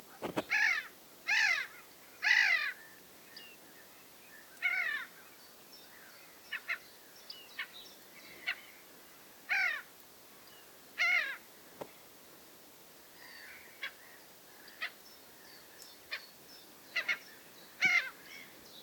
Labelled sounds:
Black-headed Gull (Chroicocephalus ridibundus)
- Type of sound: flight call
- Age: adult
- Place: Frøstrup, Jammerbugt Municipality, North Denmark Region, Denmark
- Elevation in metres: 0
- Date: 2021-04-20 08:55